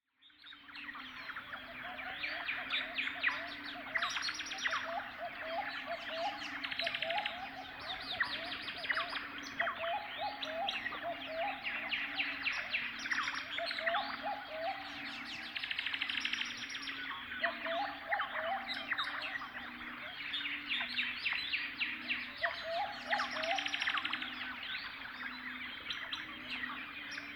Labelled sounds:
Bar-shouldered Dove (Geopelia humeralis)
- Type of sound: call
- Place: Nombinnie Nature Reserve, Euabalong, New South Wales, Australia
- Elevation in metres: 160
- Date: 2013-10-02 07:00